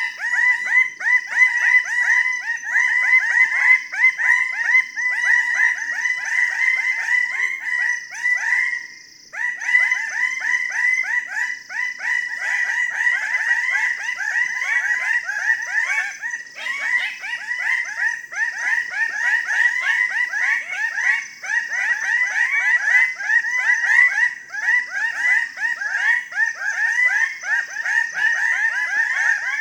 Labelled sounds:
Red Bird-of-paradise (Paradisaea rubra)
- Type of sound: song